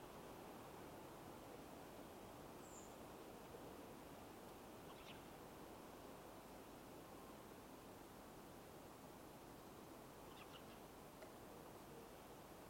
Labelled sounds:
Fieldfare (Turdus pilaris)
- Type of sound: call, flight call
- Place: Filey, North Yorkshire, United Kingdom
- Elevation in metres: 50
- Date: 2021-02-25 02:15